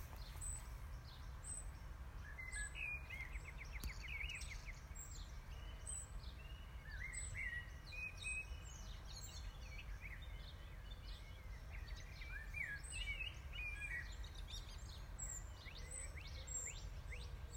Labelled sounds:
Eurasian Wren (Troglodytes troglodytes)
- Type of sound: begging call, call
- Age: juvenile
- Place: Wijk bij Duurstede, Wijk bij Duurstede, Utrecht, Netherlands
- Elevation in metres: 4
- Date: 2015-05-15 19:50
- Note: Recorded with iPhone, converted to mp3. High pitched calls (7.5 - 8.0 kHz) of recently fledged young are audible as well as an alarming parent. At least two young and one adult were seen, close to the nest located in a willow alongside an small river (old branch of the river Rhine). Same birds as XC648801